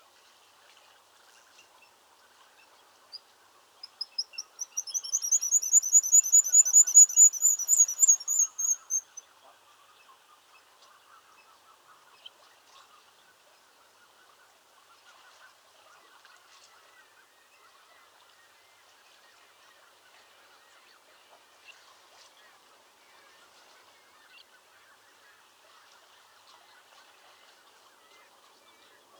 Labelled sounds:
Black Guillemot (Cepphus grylle)